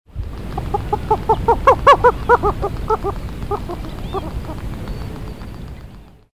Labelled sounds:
Red-fronted Coot (Fulica rufifrons)
- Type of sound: de Mayo, Buenos Aires ? song
- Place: La Verdosa, Argentina
- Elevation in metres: 25
- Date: 2001-10-20